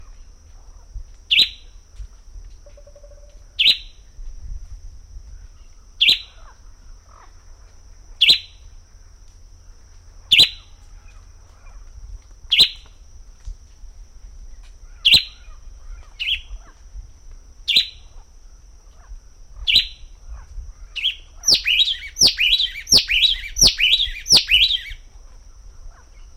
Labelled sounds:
Fawn-breasted Wren (Cantorchilus guarayanus)
- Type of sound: song
- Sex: male
- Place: Pantanal do Miranda - MS, Brazil
- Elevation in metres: 90
- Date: 2005-06-01 09:00